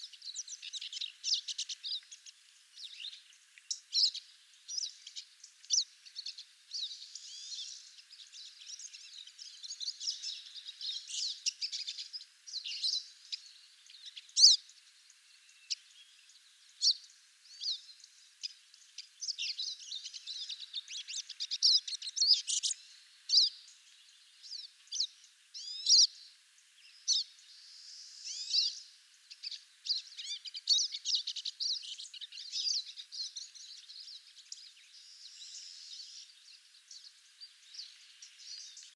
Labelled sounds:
Pine Siskin (Spinus pinus)